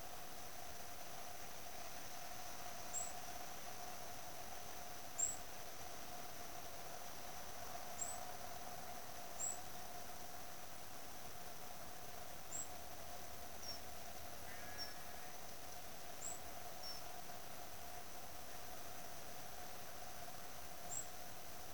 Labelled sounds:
Goldcrest (Regulus regulus)
- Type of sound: call